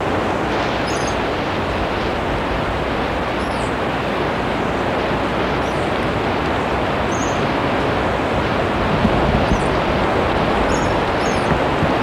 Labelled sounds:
Stephen's Lorikeet (Vini stepheni)
- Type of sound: song
- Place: Henderson I., Pitcairn Group, UK, United Kingdom
- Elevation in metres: 20
- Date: 2012-02-21 9:30